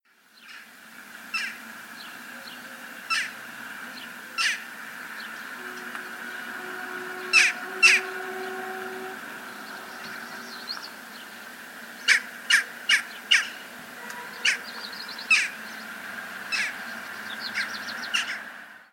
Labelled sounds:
Western Jackdaw (Coloeus monedula)
- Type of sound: flight call
- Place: Tychy Hetmańska (near Tychy), Tychy, śląskie, Poland
- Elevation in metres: 260
- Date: 2019-05-26 06:00